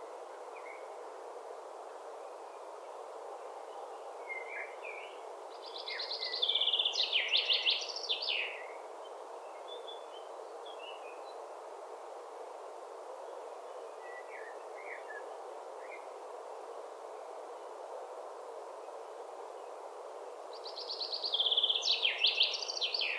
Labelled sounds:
Common Chaffinch (Fringilla coelebs)
- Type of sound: song